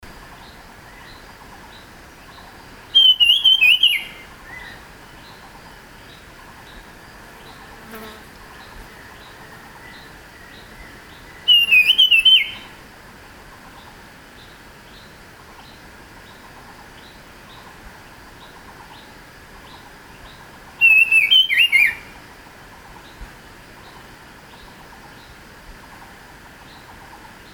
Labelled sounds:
Dusky Fulvetta (Schoeniparus brunneus)
- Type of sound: song
- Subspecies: argutus
- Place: Jianfengling Nature Reserve, Hainan Island, China
- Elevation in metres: 980
- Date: 2011-05-05 07:39